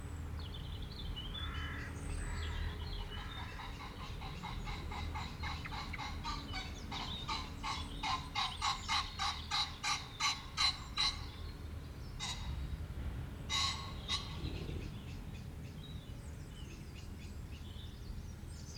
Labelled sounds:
Common Pheasant (Phasianus colchicus)
- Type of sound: call, flight call
- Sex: male
- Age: adult
- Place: Ryedale District, (near Helperthorpe), North Yorkshire, England, United Kingdom
- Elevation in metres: 80
- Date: 2020-01-25 07:54
- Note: Pheasant call ... Rode lavaliers to LS 14 ... not filtered ... background noise ... lavs clipped to twigs ... taken from extended recording